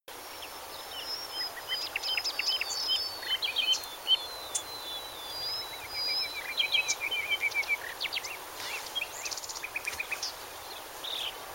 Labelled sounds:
Common Nightingale (Luscinia megarhynchos)
- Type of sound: call, song
- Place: La Teste-de-Buch, Gironde, Aquitaine, France
- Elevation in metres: 0